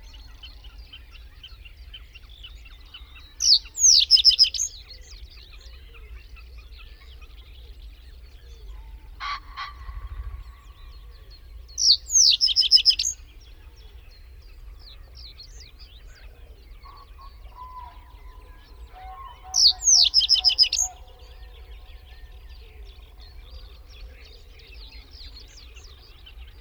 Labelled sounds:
Common Reed Bunting (Emberiza schoeniclus)
- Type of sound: song